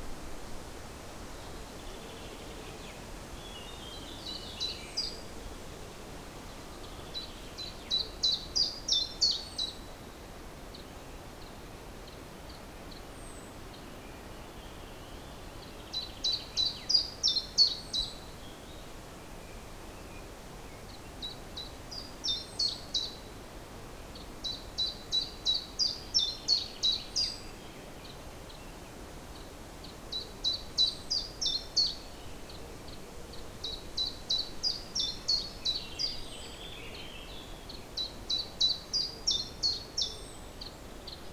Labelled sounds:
Common Chiffchaff (Phylloscopus collybita)
- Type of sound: song